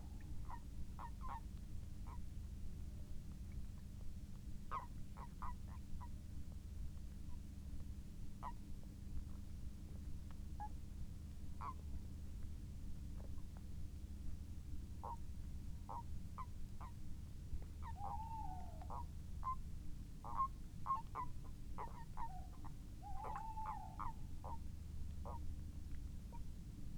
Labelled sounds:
Common Toad (Bufo bufo)
- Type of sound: advertisement call